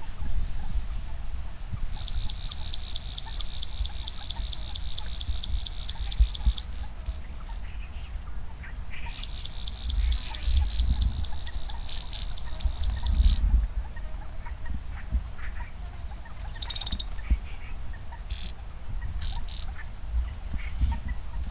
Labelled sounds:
Delicate Prinia (Prinia lepida)
- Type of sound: song